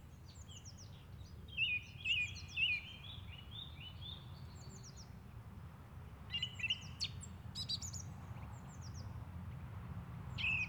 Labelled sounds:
Song Thrush (Turdus philomelos)
- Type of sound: song